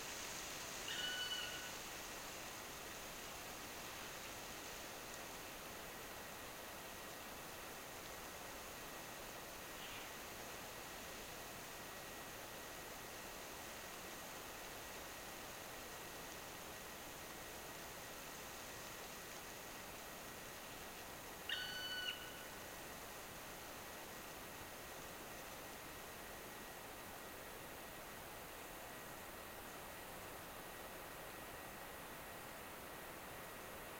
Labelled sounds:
Black Woodpecker (Dryocopus martius)
- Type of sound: call